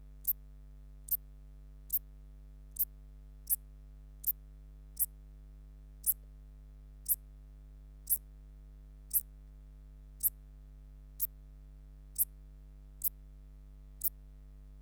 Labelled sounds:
Uvarov's Marbled Bush-cricket (Eupholidoptera uvarovi)
- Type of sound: calling song